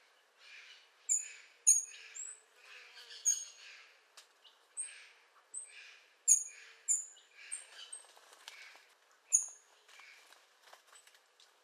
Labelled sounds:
Cinnamon-bellied Saltator (Saltator grandis)
- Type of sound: call